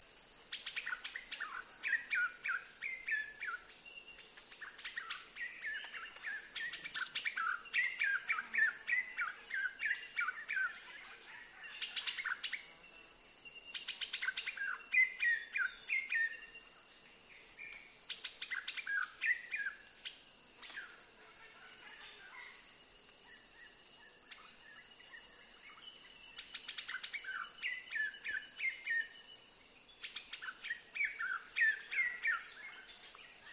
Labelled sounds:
Grey-headed Bristlebill (Bleda canicapillus)
- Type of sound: song
- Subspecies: canicapillus
- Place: Parc National de la Forêt de Taï, Ivory Coast
- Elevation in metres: 130
- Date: 2017-01-15 17:00
- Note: At first, not certain about ID, but loaded as Bleda canicapillus after discussion with James Bradley